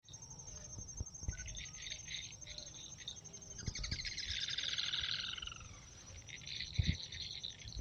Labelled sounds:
Yellow-chinned Spinetail (Certhiaxis cinnamomeus)
- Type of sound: song
- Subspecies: russeolus
- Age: adult
- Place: Diamante, Entre Ríos, Argentina
- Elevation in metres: 10
- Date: 2018-10-14 16:00